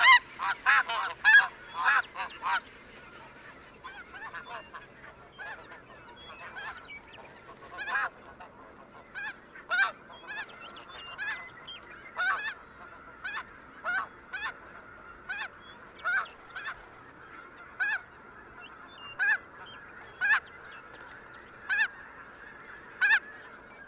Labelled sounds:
Snow Goose (Anser caerulescens)
- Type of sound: flight call